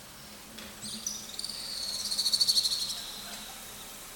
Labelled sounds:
Alpine Swift (Tachymarptis melba)
- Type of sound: call
- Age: adult
- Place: Carmagnola, Città Metropolitana di Torino, Piemonte, Italy
- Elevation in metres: 240
- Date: 2021-07-25 07:00
- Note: Audiomoth recording